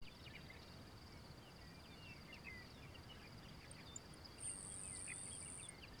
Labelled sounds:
Grasshopper Sparrow (Ammodramus savannarum)
- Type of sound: song
- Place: North Dewey (near Eagle Butte), Dewey County, South Dakota, United States
- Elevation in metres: 750
- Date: 2016-06-06 07:00
- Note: Open prairie